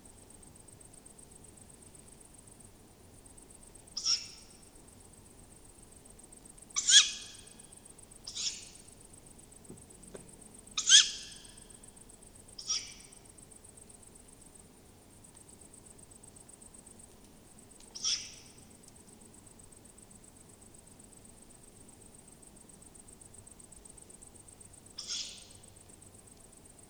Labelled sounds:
Ural Owl (Strix uralensis)